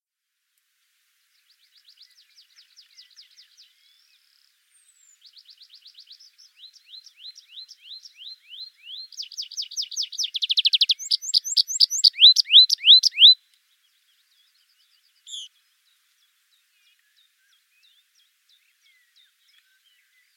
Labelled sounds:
Tree Pipit (Anthus trivialis)
- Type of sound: song
- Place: Gerichtsweg, Fedderingen, Dithmarschen, Schleswig-Holstein, Germany
- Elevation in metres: 0
- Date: 2012-06-07
- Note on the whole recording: in pastures with shrubs and trees in a degenerated bog landscape. First the bird came singing while flying, afterwards it sings sitting on a shrub